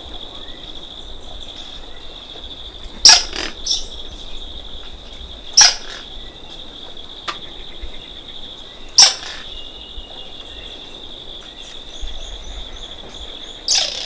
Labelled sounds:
Blue Coua (Coua caerulea)
- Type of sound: call